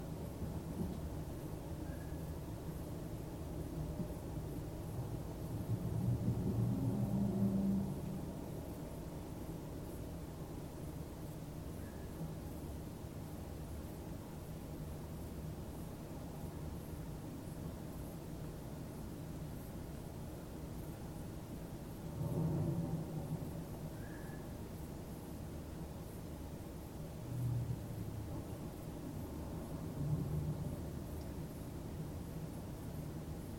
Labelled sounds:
Black-crowned Night Heron (Nycticorax nycticorax)
- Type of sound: nocturnal flight call
- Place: Fléron, Liège, Wallonie, Belgium
- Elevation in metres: 200
- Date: 2021-08-10 02:50